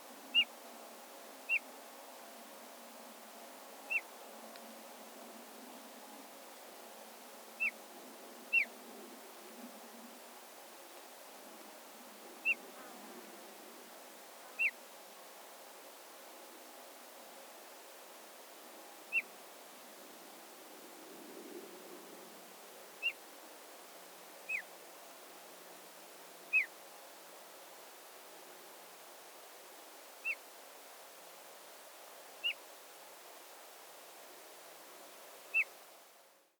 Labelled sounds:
Desert Lark (Ammomanes deserti)
- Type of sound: call